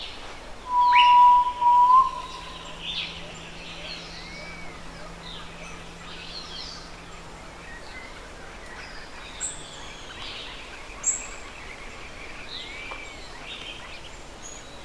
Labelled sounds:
Red-legged Tinamou (Crypturellus erythropus)
- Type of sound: song
- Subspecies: erythropus
- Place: Dry forest W of El Palmar, Bolivar, Venezuela
- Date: 2003-08-05 07:00
- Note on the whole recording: ID certainty 100%. (Archiv. tape 176 side A track 16 seq. A)